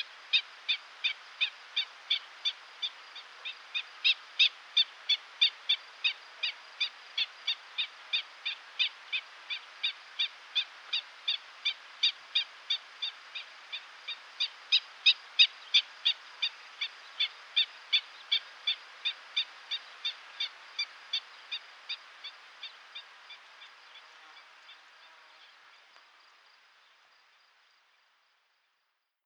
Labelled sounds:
Black-winged Stilt (Himantopus himantopus)
- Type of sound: alarm call